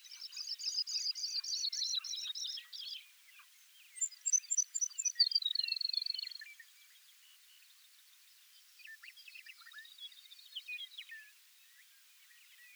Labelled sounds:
Sprague's Pipit (Anthus spragueii)
- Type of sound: flight song